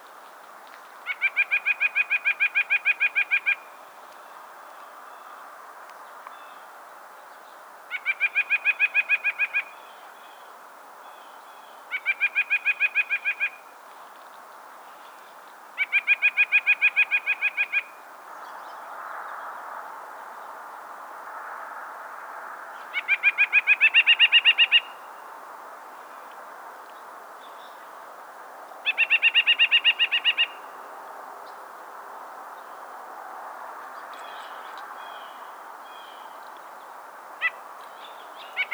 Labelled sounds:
White-breasted Nuthatch (Sitta carolinensis)
- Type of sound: song